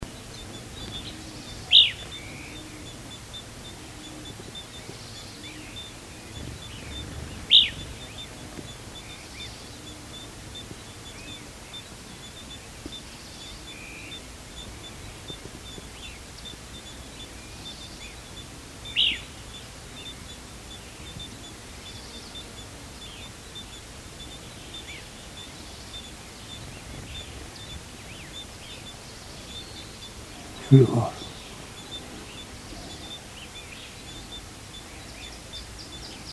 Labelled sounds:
Chilean Elaenia (Elaenia chilensis)
- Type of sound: call
- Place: Chuquisaca: Virquipampa Campamento, 14.2 km SE Padilla, 2770 m, Bolivia
- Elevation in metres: 2630
- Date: 2023-01-17 07:34